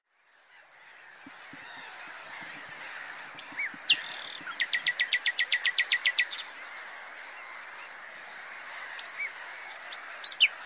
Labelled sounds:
Common Nightingale (Luscinia megarhynchos)
- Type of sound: song
- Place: Medway, England, United Kingdom
- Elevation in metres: 0
- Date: 2017-04-28 10:30